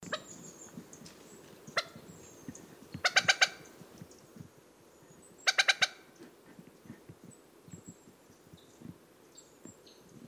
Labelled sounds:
Chestnut-throated Huet-huet (Pteroptochos castaneus)
- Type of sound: call, song
- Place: Altos de Lircay NP, Chile
- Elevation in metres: 1200
- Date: 2015-04-21 08:30